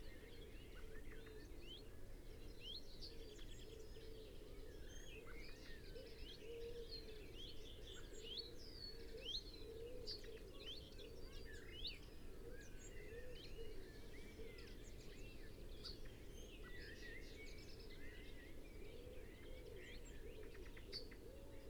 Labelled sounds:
Common Chiffchaff (Phylloscopus collybita)
- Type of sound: call
- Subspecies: collybita
- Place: Ryedale District (near Helperthorpe), North Yorkshire, England, United Kingdom
- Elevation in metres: 80
- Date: 2022-05-21 06:26